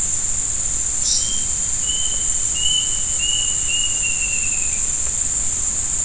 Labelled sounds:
Plaintive Cuckoo (Cacomantis merulinus)
- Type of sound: song
- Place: Klias Forest Reserve, Beaufort, Sabah, Malaysia
- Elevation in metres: 20
- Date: 2019-05-10 07:30